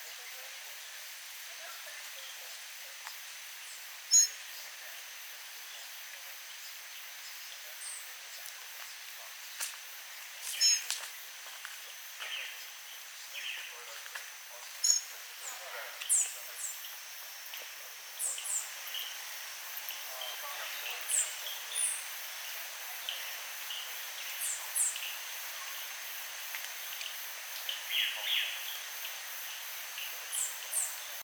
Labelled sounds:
Straw-backed Tanager (Stilpnia argyrofenges)
- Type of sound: call